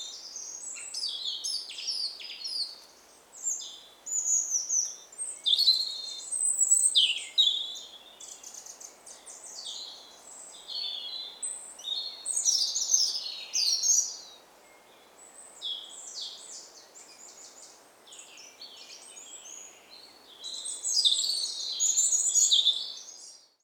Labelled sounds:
European Robin (Erithacus rubecula)